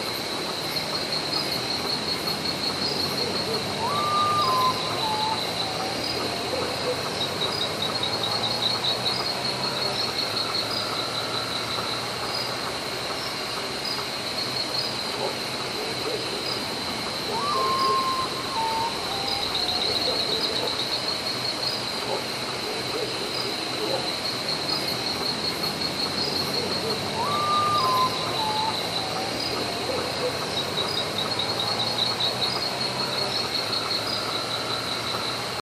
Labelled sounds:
Common Potoo (Nyctibius griseus)
- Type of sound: song